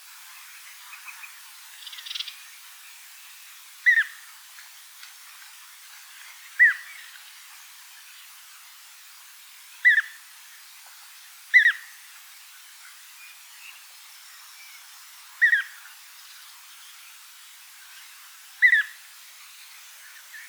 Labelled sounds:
European Bee-eater (Merops apiaster)
- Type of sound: call
- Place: Montaud, Hérault, Occitanie, France
- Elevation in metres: 120
- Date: 2017-05-27 09:00